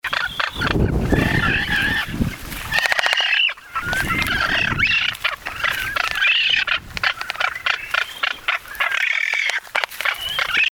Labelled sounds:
Magnificent Frigatebird (Fregata magnificens)
- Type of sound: call
- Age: juvenile
- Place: Isla de la Plata, Manabí Province, Ecuador
- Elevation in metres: 90
- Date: 2017-12-17 14:30
- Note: Juvenile about 5ft away within colony of probably a couple thousand. Bill snaps and calls